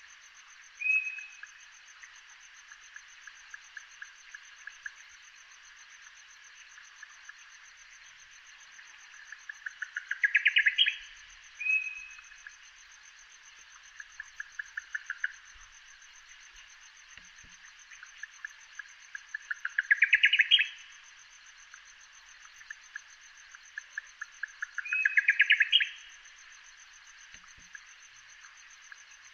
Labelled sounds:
Buff-collared Nightjar (Antrostomus ridgwayi)
- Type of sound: song